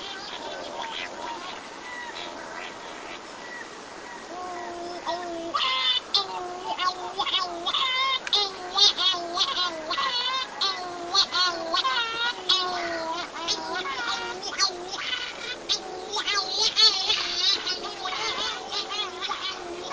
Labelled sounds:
Cory's Shearwater (Calonectris borealis)
- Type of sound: song